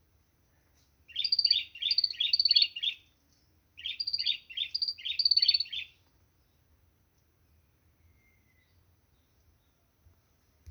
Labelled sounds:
Bar-throated Apalis (Apalis thoracica)